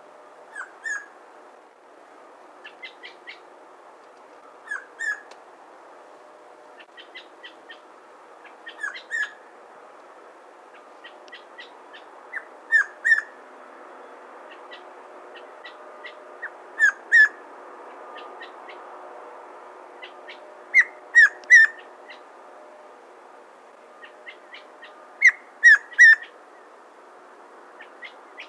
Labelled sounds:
Tawny Antpitta (Grallaria quitensis)